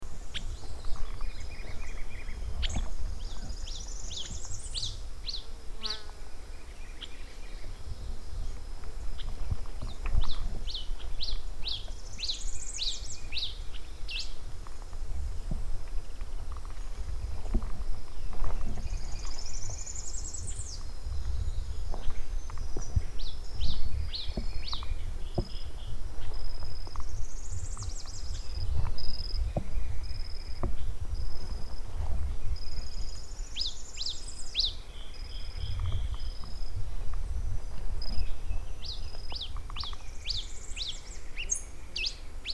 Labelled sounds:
Red Pileated Finch (Coryphospingus cucullatus)
- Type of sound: song
- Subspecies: rubescens
- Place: Forestal Belga (Cruce Caballero), San Pedro, Misiones, Argentina
- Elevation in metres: 420
- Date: 2019-10-17 10:00